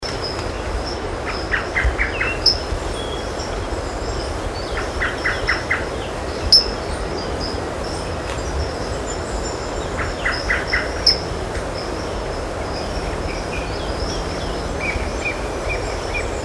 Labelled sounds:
Blackish Tapaculo (Scytalopus latrans)
- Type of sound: song
- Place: Zamora-Chinchipe: Reserva Tapichalaca, Ecuador
- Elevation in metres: 2450
- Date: 2003-03-27 06:15